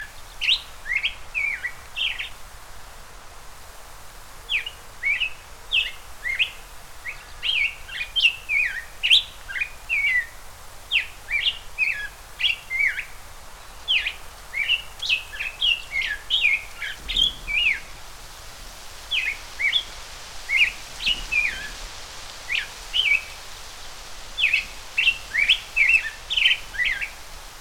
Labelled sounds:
Black-headed Grosbeak (Pheucticus melanocephalus)
- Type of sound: song
- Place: Burro Mountains, New Mexico, United States
- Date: 1998-06-01 07:00
- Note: ID certainty 100%. (Archiv. tape 76 side A track 16 seq. A)